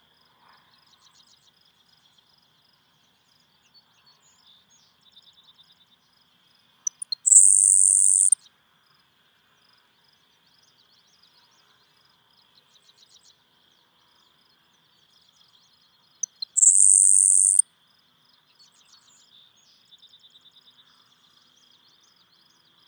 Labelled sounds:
Grasshopper Sparrow (Ammodramus savannarum)
- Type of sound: song